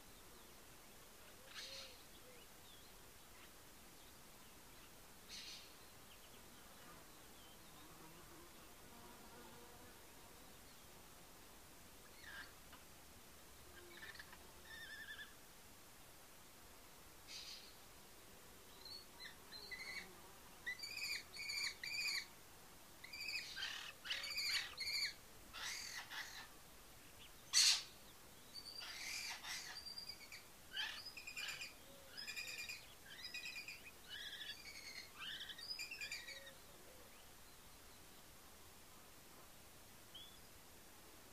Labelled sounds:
Lesser Kestrel (Falco naumanni)